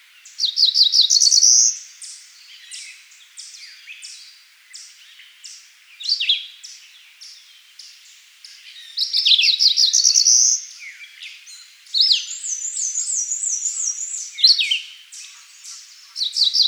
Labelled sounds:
Cerulean Warbler (Setophaga cerulea)
- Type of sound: song